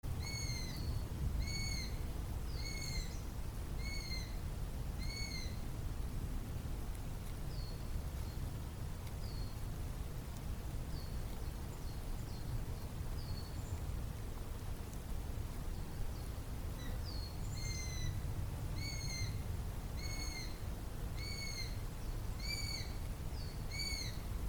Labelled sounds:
Eurasian Sparrowhawk (Accipiter nisus)
- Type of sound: call
- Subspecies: nisus
- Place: Vesancy, Ain, France
- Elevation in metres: 1400
- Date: 2009-08-01 09:30
- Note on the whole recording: Call near nest